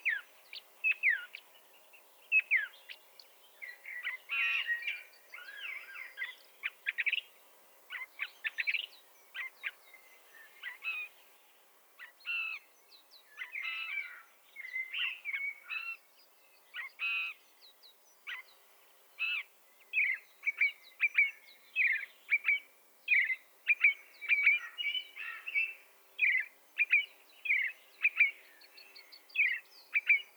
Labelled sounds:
Common Blackbird (Turdus merula)
- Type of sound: song